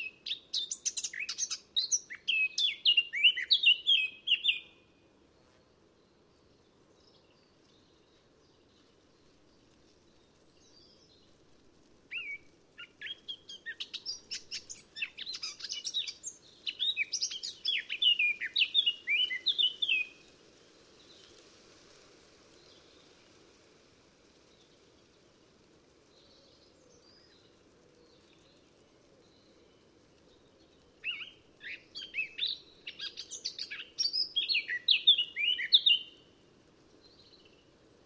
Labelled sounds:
Eurasian Blackcap (Sylvia atricapilla)
- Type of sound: song